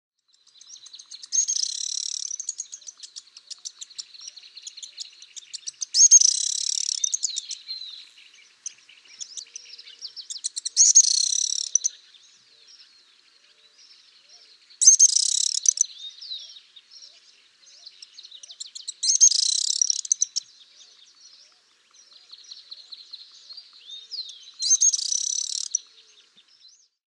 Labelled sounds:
Tufted Tit-Spinetail (Leptasthenura platensis)
- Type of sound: song
- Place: North of Cafayate, Salta, Argentina
- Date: 2013-10-14 10:00